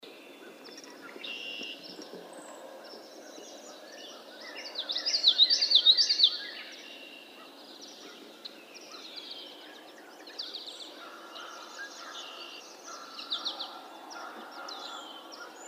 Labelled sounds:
Common Yellowthroat (Geothlypis trichas)
- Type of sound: song
- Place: Busti (near Jamestown), Chautauqua County, New York, United States
- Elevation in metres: 440
- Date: 2022-06-05 07:30